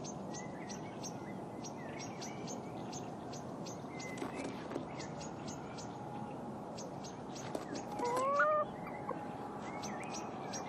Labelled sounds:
Little Owl (Athene noctua)